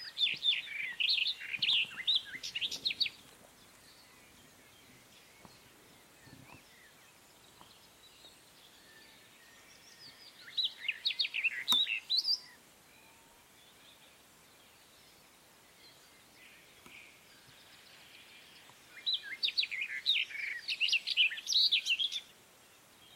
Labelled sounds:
Barred Warbler (Curruca nisoria)
- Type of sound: song